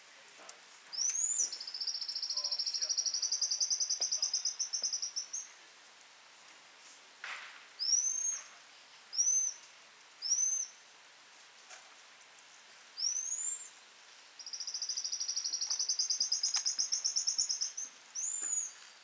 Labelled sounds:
Pigeon Guillemot (Cepphus columba)
- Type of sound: call